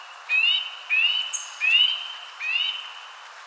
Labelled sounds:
Eurasian Nuthatch (Sitta europaea)
- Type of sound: call
- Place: Baikal Ringing Station, Tankhoy, Irkutsk, Russian Federation
- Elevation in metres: 440
- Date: 2018-05-30 15:15